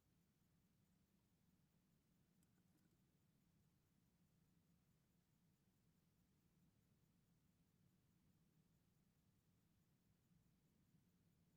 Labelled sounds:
Pholidoptera littoralis
- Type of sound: calling song